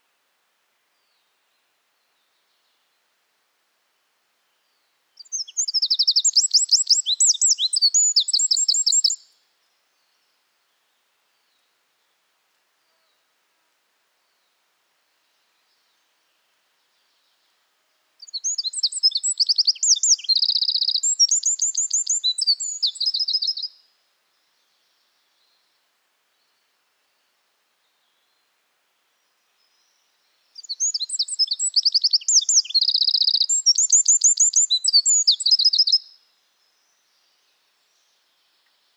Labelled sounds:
Eurasian Wren (Troglodytes troglodytes)
- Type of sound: song